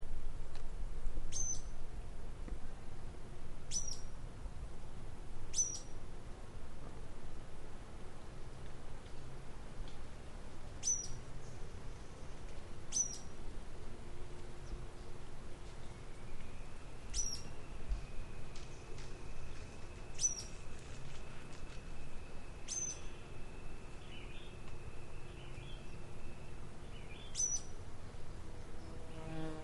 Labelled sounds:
Rufous-breasted Flycatcher (Leptopogon rufipectus)
- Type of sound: song
- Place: FUNDEGAR ('Rio Blanco'), Manizales, Caldas, Colombia
- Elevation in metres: 2600
- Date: 2011-02-02 07:54
- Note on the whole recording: recorded near the antpitta feeding station at Rio Blanco